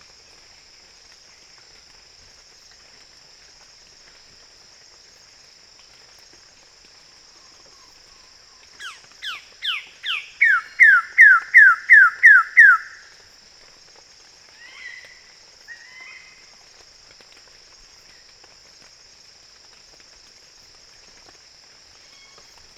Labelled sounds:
Wilson's Bird-of-paradise (Diphyllodes respublica)
- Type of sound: song